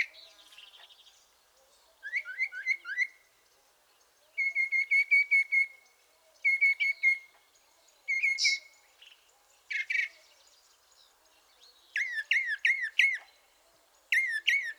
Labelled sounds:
Northern Mockingbird (Mimus polyglottos)